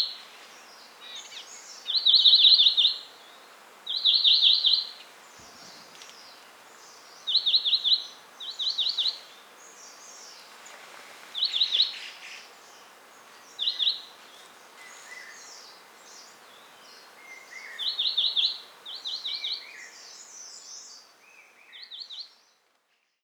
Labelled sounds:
Green Shrike-babbler (Pteruthius xanthochlorus)
- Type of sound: song